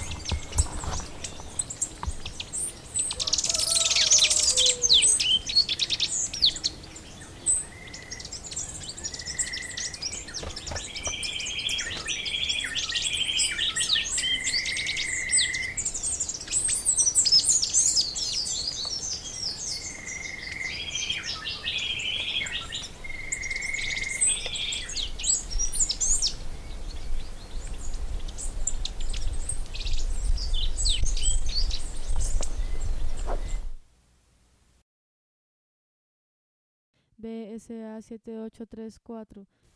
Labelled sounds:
Blue-backed Conebill (Conirostrum sitticolor)